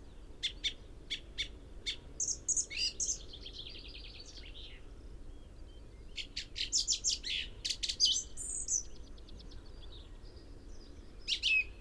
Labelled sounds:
Song Thrush (Turdus philomelos)
- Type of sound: song